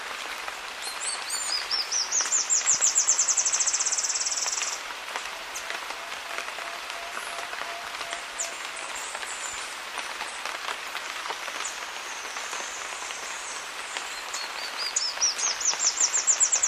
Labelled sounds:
Rufous-rumped Antwren (Euchrepomis callinota)
- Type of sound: call, song
- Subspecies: callinota
- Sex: male
- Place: Distrito Metropolitano de Quito, Pichincha, Ecuador
- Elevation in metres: 1400
- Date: 2017-10-30 08:00
- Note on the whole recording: fairly heavy rain during recording